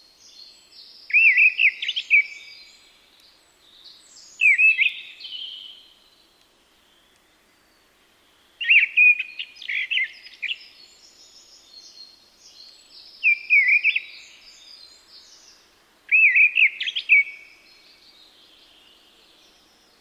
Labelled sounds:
Mistle Thrush (Turdus viscivorus)
- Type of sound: song